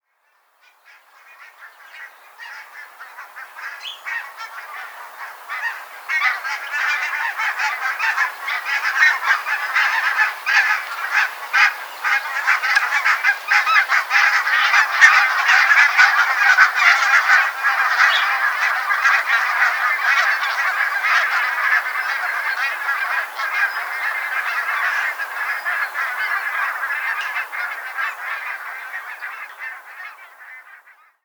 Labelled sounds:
Barnacle Goose (Branta leucopsis)
- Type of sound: flight call, nocturnal flight call
- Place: Ida Gerhard, Netherlands
- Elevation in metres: 10
- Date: 2021-10-31 08:27
- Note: large flock migrating